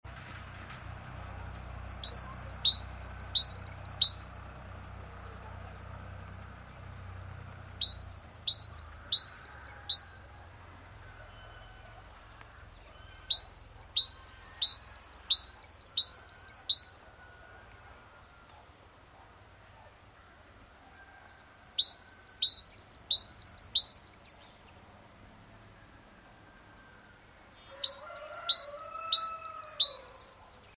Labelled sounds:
Great Tit (Parus major)
- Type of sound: song
- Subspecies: major
- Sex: male
- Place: Toky, Pidvolochys'kyi district, Ternopil's'ka oblast, Ukraine
- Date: 2016-03-04